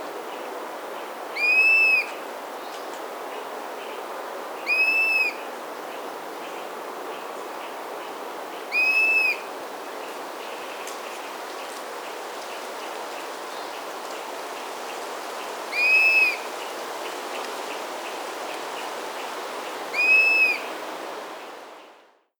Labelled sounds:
Dusky-capped Flycatcher (Myiarchus tuberculifer)
- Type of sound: call
- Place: Parque Metropolitano, Panama City, Panama
- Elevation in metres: 130
- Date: 2019-01-25 11:00